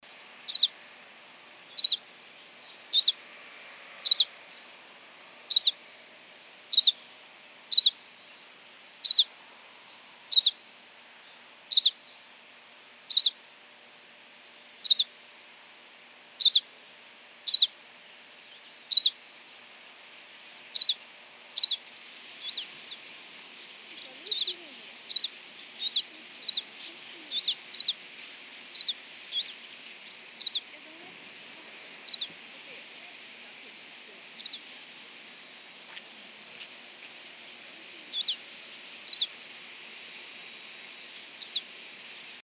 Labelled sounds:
Pine Siskin (Spinus pinus)
- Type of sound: call
- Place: Big Sky, Gallatin County, Montana, United States
- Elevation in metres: 1900
- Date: 2016-07-28 08:12